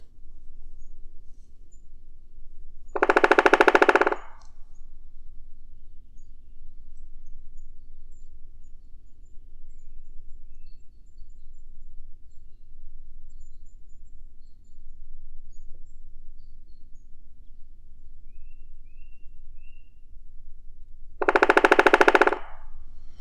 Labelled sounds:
Eurasian Three-toed Woodpecker (Picoides tridactylus)
- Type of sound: drumming
- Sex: male
- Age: adult
- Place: Bogdain Khid, Bayanzu'rx, Ulaanbaatar, Mongolia
- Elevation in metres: 1900
- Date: 2023-05-22 07:28